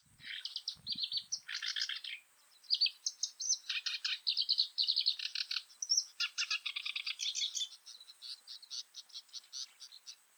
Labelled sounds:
Black-browed Reed Warbler (Acrocephalus bistrigiceps)
- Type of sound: song
- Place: That Luang lake & fields, Vientiane Prefecture, Laos
- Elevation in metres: 160
- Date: 2021-04-11 07:45